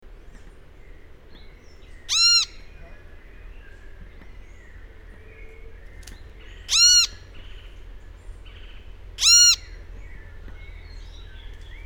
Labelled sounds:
Great Kiskadee (Pitangus sulphuratus)
- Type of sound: call
- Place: Eco Finca Luna del Puente, Santa Cruz de Yojoa, Departamento de Cortés, Honduras
- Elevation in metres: 650
- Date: 2019-07-04 13:24